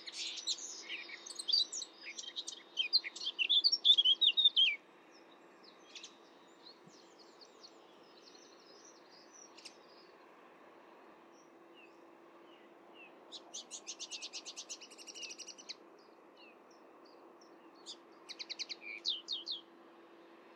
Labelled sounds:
Common Linnet (Linaria cannabina)
- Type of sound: song